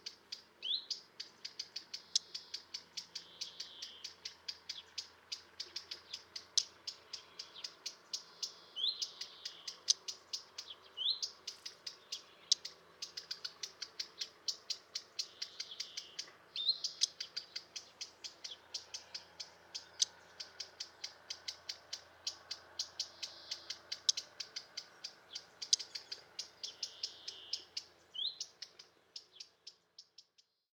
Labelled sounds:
Common Redstart (Phoenicurus phoenicurus)
- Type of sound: begging call